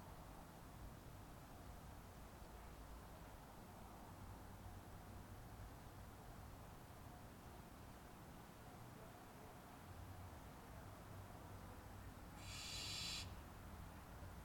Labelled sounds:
Western Barn Owl (Tyto alba)